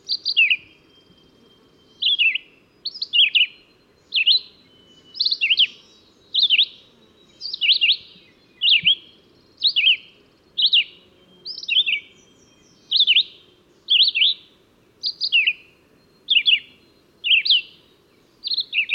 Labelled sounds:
Red-eyed Vireo (Vireo olivaceus)
- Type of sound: song